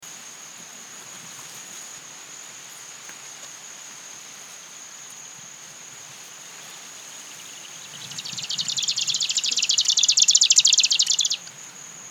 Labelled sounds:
Marsh Grassbird (Helopsaltes pryeri)
- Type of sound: flight call, song
- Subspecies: pryeri
- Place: Tonegawa, Chiba Prefecture, Japan
- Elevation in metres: 0
- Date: 2013-06-29 09:35